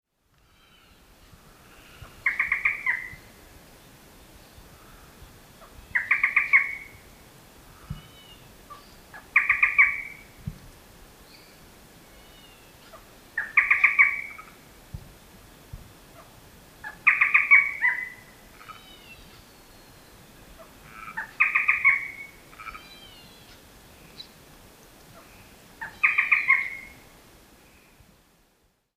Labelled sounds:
Barred Forest Falcon (Micrastur ruficollis)
- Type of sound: song
- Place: Campo Belo do Sul - Santa Catarina State, Brazil
- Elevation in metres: 1017
- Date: 2012-09-07 18:28